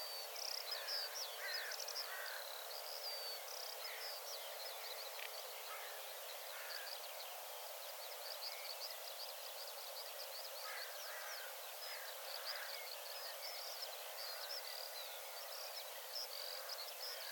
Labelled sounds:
Little Bustard (Tetrax tetrax)
- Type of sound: song